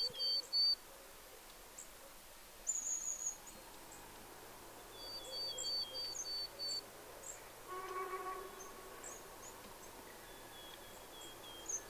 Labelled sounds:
Willow Tit (Poecile montanus)